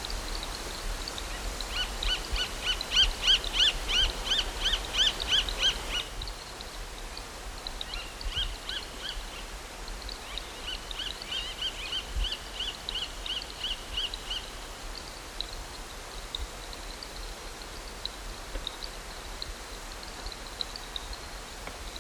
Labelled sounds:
Roadside Hawk (Rupornis magnirostris)